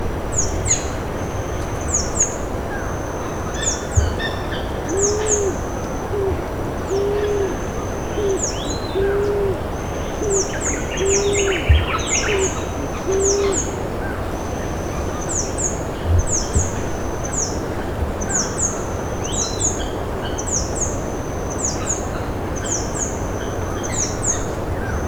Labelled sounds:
Chestnut-vented Conebill (Conirostrum speciosum)
- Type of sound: song
- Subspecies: amazonum
- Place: Falls of the Madiera, Pando/Beni, BO, Bolivia
- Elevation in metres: 150
- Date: 2005-10-27 06:22
- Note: Habitat: Island. Weather: Hot, humid. Perch height: 10m. Distance to observer: 15m. Id-ed by: Voice+Sight. Sex of main vocalizer: ?. Number vocalizing: 1